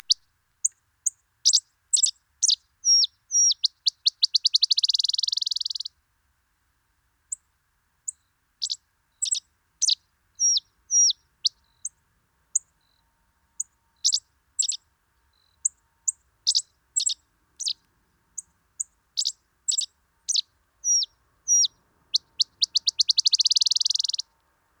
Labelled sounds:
Botteri's Sparrow (Peucaea botterii)
- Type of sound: call, song
- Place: Laguna de Texcoco, Texcoco Municipality, Estado de México, Mexico
- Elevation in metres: 2200
- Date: 2022-08-17 10:08